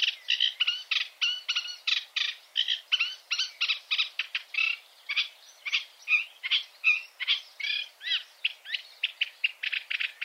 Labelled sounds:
Eurasian Reed Warbler (Acrocephalus scirpaceus)
- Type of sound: song